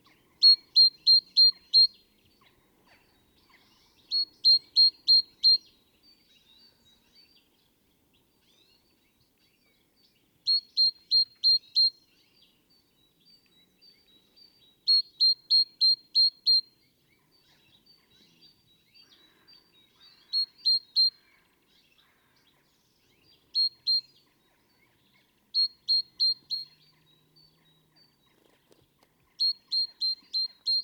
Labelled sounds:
Great Tit (Parus major)
- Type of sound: song
- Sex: male
- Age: adult
- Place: Helgøya, Ringsaker, Hedmark, Norway
- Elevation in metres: 280
- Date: 2023-03-11 12:47